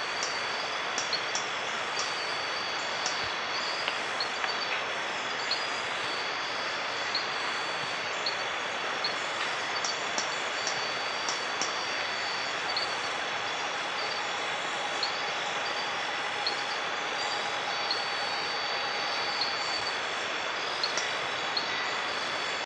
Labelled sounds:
Black-capped Screech Owl (Megascops atricapilla)
- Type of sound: song